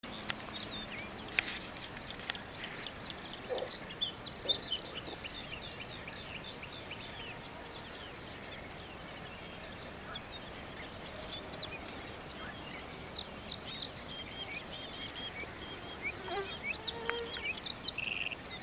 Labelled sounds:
Bluethroat (Luscinia svecica)
- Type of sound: song
- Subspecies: pallidogularis
- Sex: male
- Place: Dombarovsky District, Orenburgskaya oblast, Russian Federation
- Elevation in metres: 280
- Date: 2014-05-17 17:30